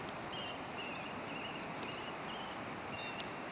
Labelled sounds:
Common Kestrel (Falco tinnunculus)
- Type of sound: flight call, nocturnal flight call
- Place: Ouessant, Finistère, Bretagne, France
- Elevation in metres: 30
- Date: 2020-08-17 06:00